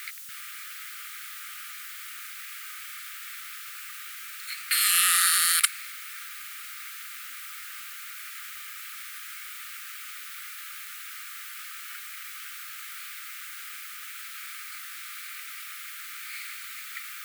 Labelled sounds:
Poecilimon pulcher
- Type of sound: calling song
- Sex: male
- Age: adult
- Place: Aydin, Dilek Yarimadasi Milli Parki (ca. 20 km wsw Söke) (27° 12' E, 37° 42' N), elev. 5 m, coll. K.-G. Heller, location: loc_HEL00002, Turkey
- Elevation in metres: 5
- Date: 2000-06-11
- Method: studio recording
- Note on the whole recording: original filename: POPU0005.wav, gelegentlich unsicher, ob CH3321 oder CH3222, 1 kHz Hochpass